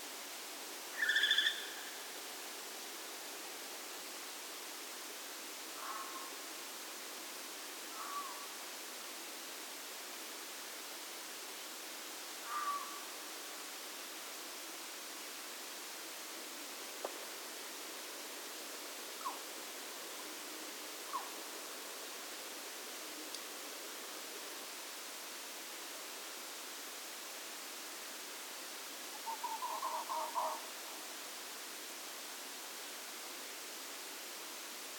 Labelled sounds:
Northern Hawk-Owl (Surnia ulula)